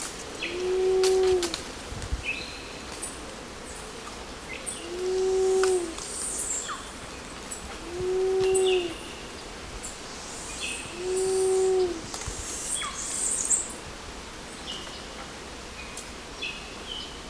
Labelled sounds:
Key West Quail-Dove (Geotrygon chrysia)
- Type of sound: song